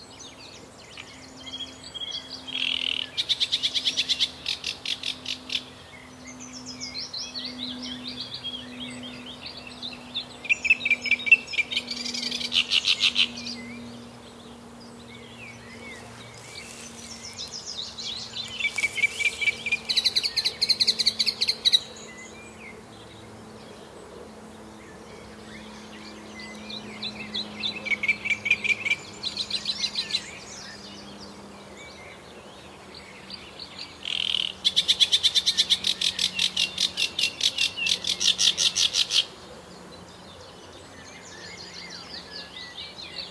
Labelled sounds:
Great Reed Warbler (Acrocephalus arundinaceus)
- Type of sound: song